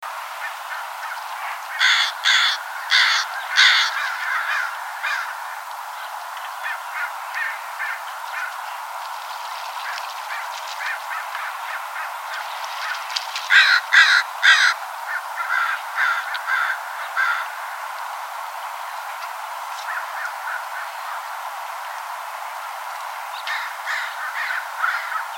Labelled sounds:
American Crow (Corvus brachyrhynchos)
- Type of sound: call
- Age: adult
- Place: Darma Zen Rain Center, Portland, Multnomah County, Oregon, United States
- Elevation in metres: 70
- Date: 2019-01-30 10:30
- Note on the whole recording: Flock of birds bathing in puddles and hanging out in the general area